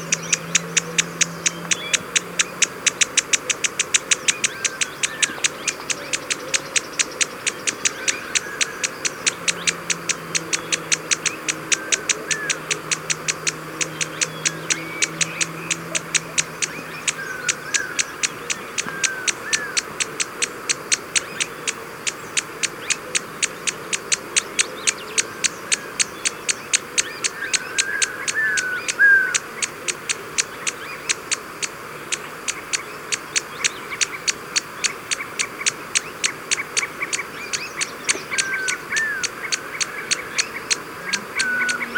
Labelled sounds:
Amazilia Hummingbird (Amazilis amazilia)
- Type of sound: call